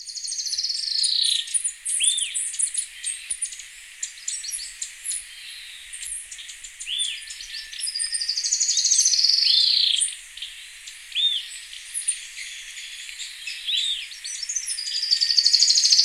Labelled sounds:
Pale-legged Warbler (Myiothlypis signata)
- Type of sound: duet
- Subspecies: flavovirens
- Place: Siberia near Comarapa, Santa Cruz 2400 -, Bolivia
- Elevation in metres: 2700
- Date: 1994-12-28 07:30